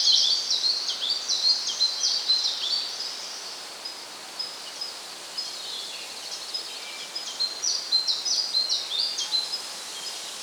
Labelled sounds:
Common Chiffchaff (Phylloscopus collybita)
- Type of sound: song